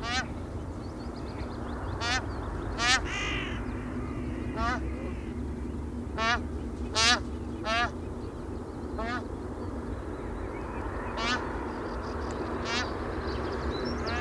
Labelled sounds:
Bar-headed Goose (Anser indicus)